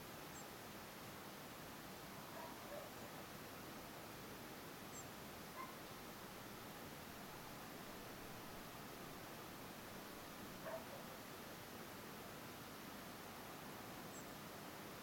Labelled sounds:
European Robin (Erithacus rubecula)
- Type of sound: nocturnal flight call
- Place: Camp de Túria (near Náquera), Valencia, Comunidad Valenciana, Spain
- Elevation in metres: 200
- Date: 2020-10-31 05:00